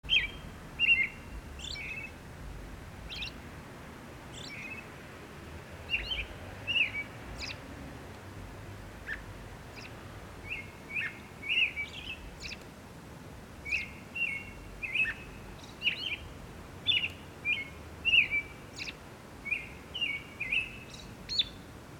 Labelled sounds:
American Robin (Turdus migratorius)
- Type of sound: call, song
- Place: Salt Springs Rd, Syracuse, Onondaga County, New York, United States
- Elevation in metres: 190
- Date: 2019-04-20 20:30
- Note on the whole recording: Two individuals singing, in a suburban yard